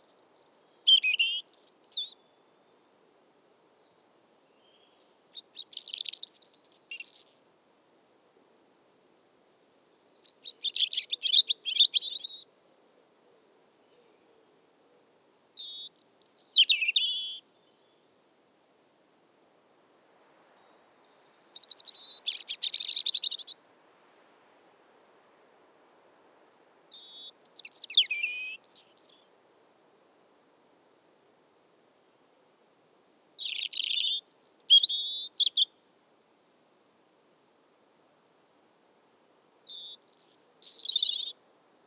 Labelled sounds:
European Robin (Erithacus rubecula)
- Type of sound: song